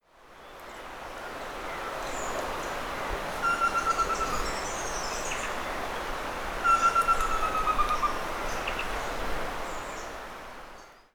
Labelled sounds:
Helmeted Woodpecker (Celeus galeatus)
- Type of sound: call
- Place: Salto Encantado Provincial Park, Misiones, Argentina
- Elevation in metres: 460
- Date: 2013-08-16 07:30